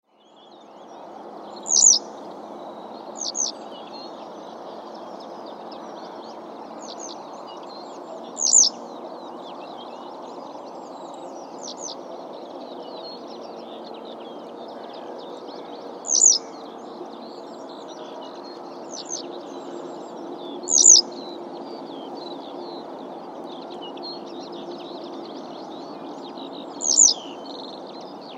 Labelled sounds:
Western Yellow Wagtail (Motacilla flava)
- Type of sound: call
- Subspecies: iberiae
- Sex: male
- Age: adult
- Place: Embalse da Fervenza, Brandomil, Zas, Galicia, Spain
- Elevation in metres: 280
- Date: 2023-04-07 11:00
- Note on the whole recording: Two Yellow Wagtail calling